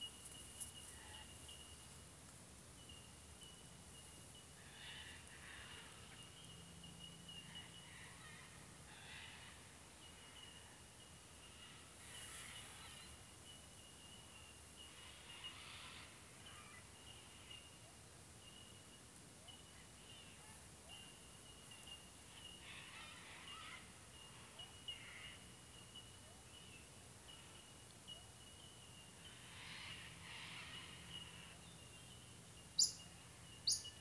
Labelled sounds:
Bell Miner (Manorina melanophrys)
- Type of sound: call